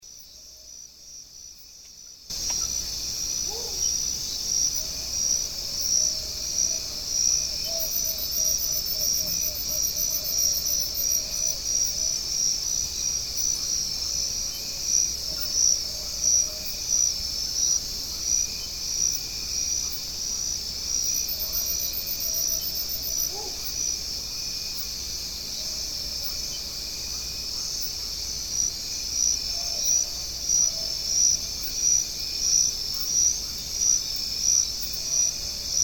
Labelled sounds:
Black-banded Owl (Strix huhula)
- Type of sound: call
- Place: Centro Agroforestal Guayuyaco, Piamonte, Cauca, Colombia
- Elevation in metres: 300
- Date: 2021-06-09 23:00